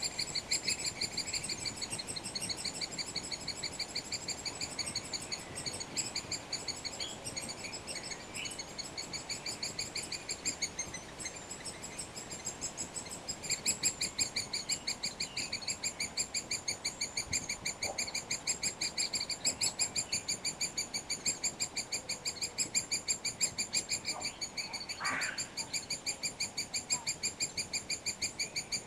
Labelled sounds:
Great Spotted Woodpecker (Dendrocopos major)